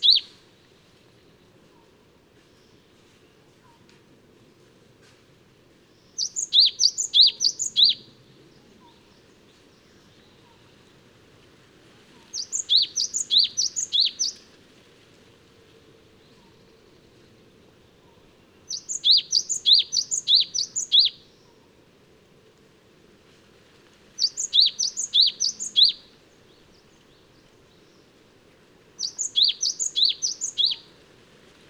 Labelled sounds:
Japanese Tit (Parus minor)